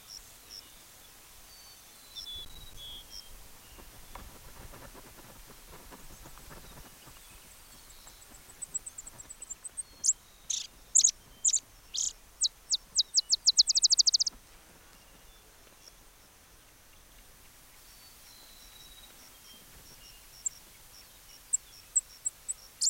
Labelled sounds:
Botteri's Sparrow (Peucaea botterii)
- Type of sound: song